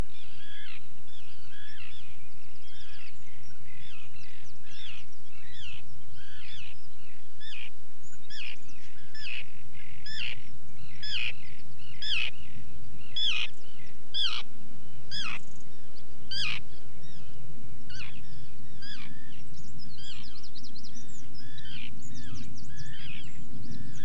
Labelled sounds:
Common Tern (Sterna hirundo)
- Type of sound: flight call
- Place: Carne, Wexford, County Wexford, Ireland
- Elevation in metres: 0
- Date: 2022-07-20 07:30